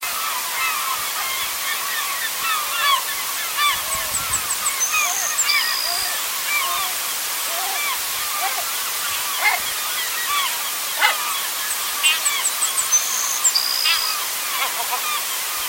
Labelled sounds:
Great Black-backed Gull (Larus marinus)
- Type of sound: flight call
- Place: Brier Island, Nova Scotia, Canada
- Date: 2015-07-05 08:35
- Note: Flyover. Part of a colony